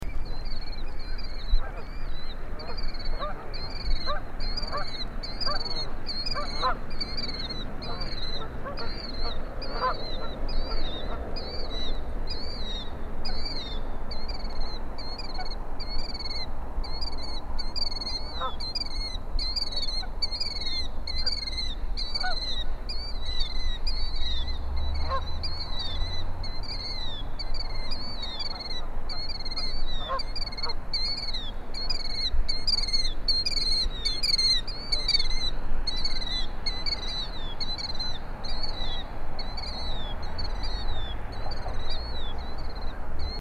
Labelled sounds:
Killdeer (Charadrius vociferus)
- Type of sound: call
- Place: Panama Flats, Victoria, Vancouver Island, BC, Canada
- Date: 2013-02-17 18:17